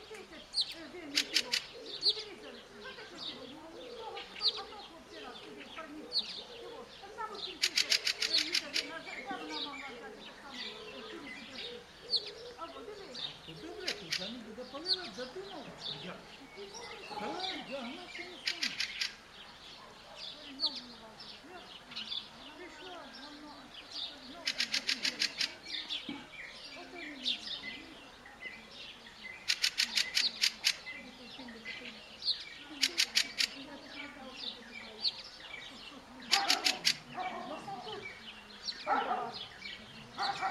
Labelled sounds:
Fieldfare (Turdus pilaris)
- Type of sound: call